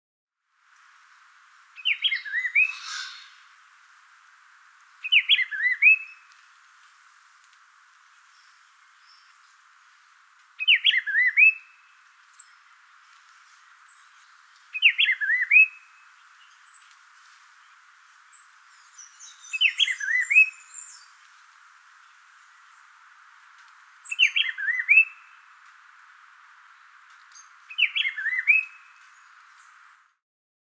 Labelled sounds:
Rufous-browed Peppershrike (Cyclarhis gujanensis)
- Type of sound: song
- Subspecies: cantica
- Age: adult
- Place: Universidad del Tolima, Ibagué, Tolima, Colombia
- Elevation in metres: 1200
- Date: 2019-10-20 09:30
- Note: Grabación filtrada con intervalos cortados